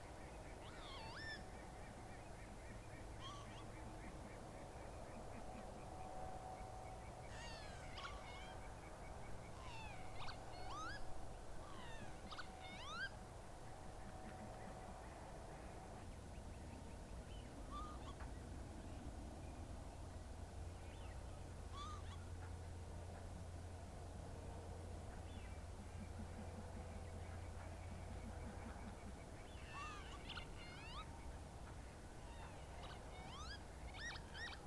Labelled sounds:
Northern Lapwing (Vanellus vanellus)